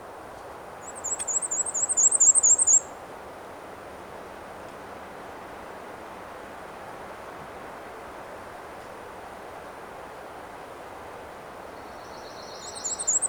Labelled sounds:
Black-and-white Warbler (Mniotilta varia)
- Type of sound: song
- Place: Singleton, Grimes County, Texas, United States
- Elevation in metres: 100
- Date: 1990-04-01 11:00
- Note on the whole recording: Male bird singing for top of mature pine tree. Equipment was Panasonic SV250 cassette recorder and a Sennheiser ME88 microphone. The original recording is now archived at the Dudley T. Dougherty Natural Sounds Collection in Normanna, Texas